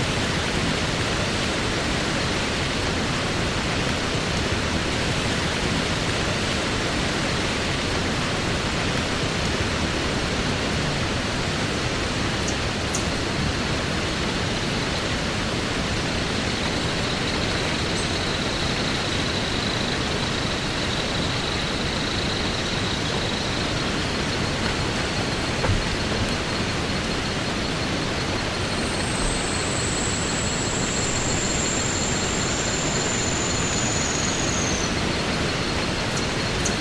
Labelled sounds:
Black-throated Brilliant (Heliodoxa schreibersii)
- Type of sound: song